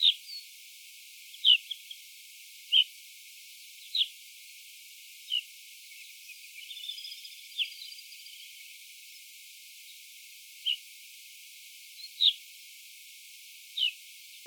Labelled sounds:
Buffy Pipit (Anthus vaalensis)
- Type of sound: call
- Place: City of Matlosana, Southern DC, North West, South Africa
- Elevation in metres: 1400
- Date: 2020-08-10 08:00